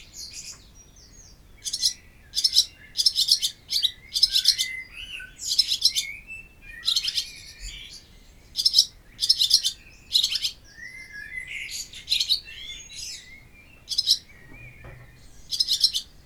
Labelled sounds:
Barn Swallow (Hirundo rustica)
- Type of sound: song